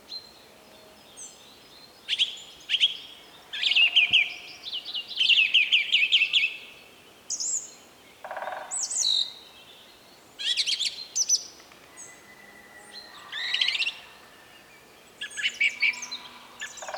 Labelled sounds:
Song Thrush (Turdus philomelos)
- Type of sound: song